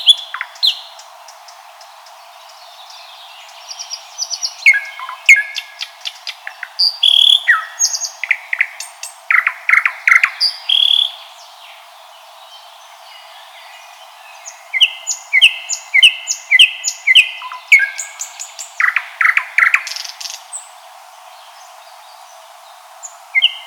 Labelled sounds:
Thrush Nightingale (Luscinia luscinia)
- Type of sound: song